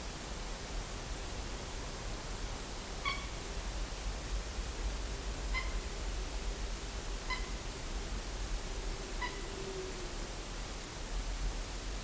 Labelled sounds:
Common Moorhen (Gallinula chloropus)
- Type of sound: alarm call, call
- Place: Pegswood, United Kingdom
- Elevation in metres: 60
- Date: 2020-12-15 02:30